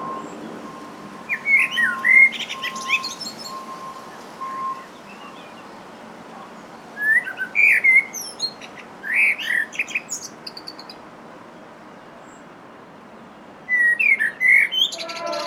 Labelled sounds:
Common Blackbird (Turdus merula)
- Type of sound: song